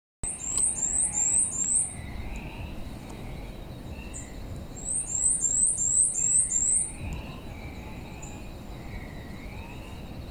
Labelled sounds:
Fawn-breasted Tanager (Pipraeidea melanonota)
- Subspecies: venezuelensis
- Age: adult
- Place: Ataco, Tolima, Colombia
- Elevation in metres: 1600
- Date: 2021-07-03 07:00